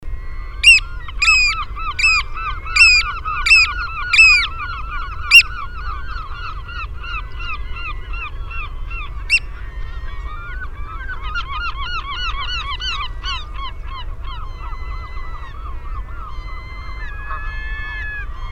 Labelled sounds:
Eurasian Oystercatcher (Haematopus ostralegus)
- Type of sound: call
- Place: Suffolk Coastal District (near Gedgrave), Suffolk, England, United Kingdom
- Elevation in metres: 0
- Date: 2009-06-14 06:23